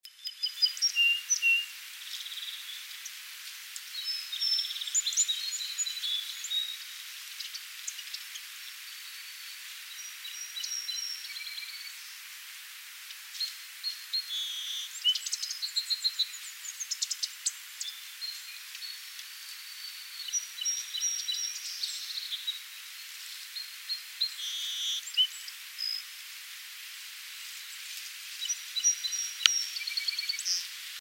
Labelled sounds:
Song Sparrow (Melospiza melodia)
- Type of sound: call, song
- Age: adult
- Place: Valley Forge National Historical Park, Montgomery County, Pennsylvania, United States
- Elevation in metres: 60
- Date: 2019-03-15 12:57